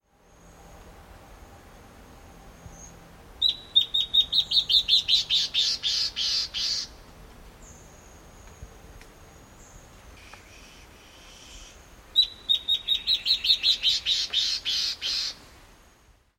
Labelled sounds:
Guianan Warbling Antbird (Hypocnemis cantator)
- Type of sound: song
- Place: La Escalera, Bolívar, Venezuela
- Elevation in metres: 1400
- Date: 2015-02-10 07:30